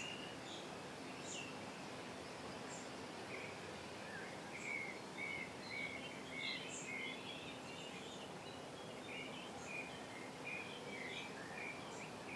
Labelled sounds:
Common Chaffinch (Fringilla coelebs)
- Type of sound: call